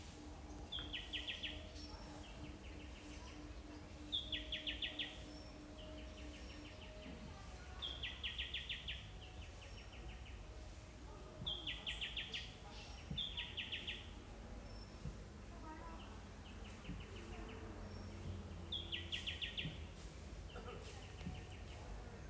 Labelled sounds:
Pin-striped Tit-Babbler (Mixornis gularis)
- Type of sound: song
- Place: Plum Lake, Puer, Yunnan, China
- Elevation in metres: 1400
- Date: 2023-12-15 16:30